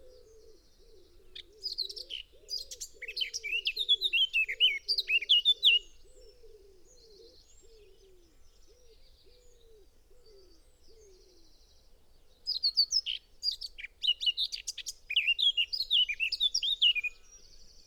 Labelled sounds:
Eurasian Blackcap (Sylvia atricapilla)
- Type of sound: song